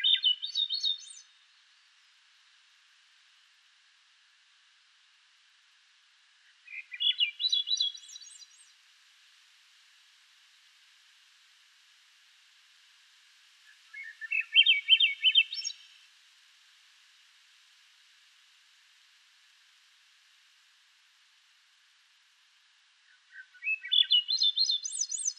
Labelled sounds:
Swainson's Thrush (Catharus ustulatus)
- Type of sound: song